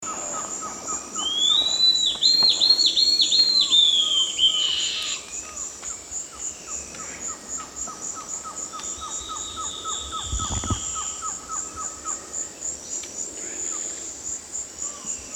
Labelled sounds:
Hairy-crested Antbird (Rhegmatorhina melanosticta)
- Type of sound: song
- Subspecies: purusiana
- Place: Tupana lodge, Amazonas, Brazil
- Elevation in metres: 40
- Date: 2020-08-15 07:30